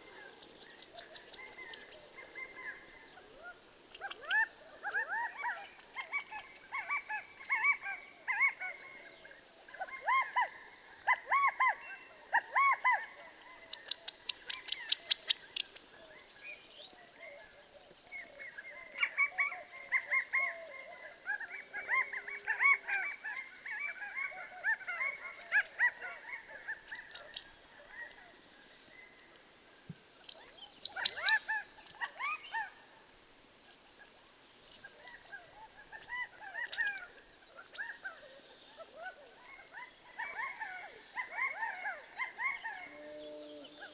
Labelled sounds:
California Quail (Callipepla californica)